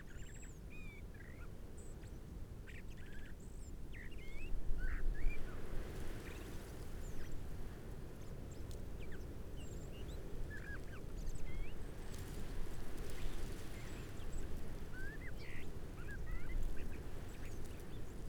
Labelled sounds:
Common Blackbird (Turdus merula)